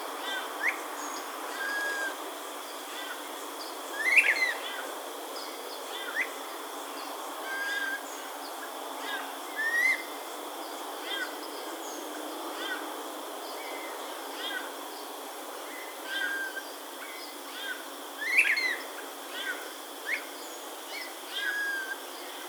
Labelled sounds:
Swainson's Flycatcher (Myiarchus swainsoni)
- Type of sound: song